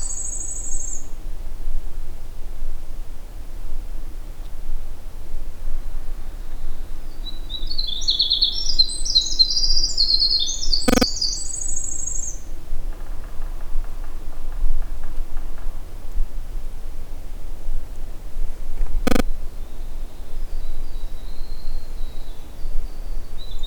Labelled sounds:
Winter Wren (Troglodytes hiemalis)
- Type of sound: song